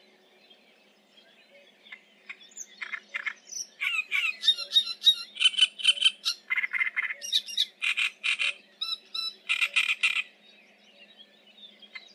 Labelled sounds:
Great Reed Warbler (Acrocephalus arundinaceus)
- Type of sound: song